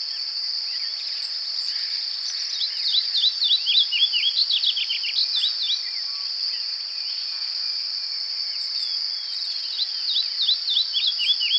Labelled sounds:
Southern Yellowthroat (Geothlypis velata)
- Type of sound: song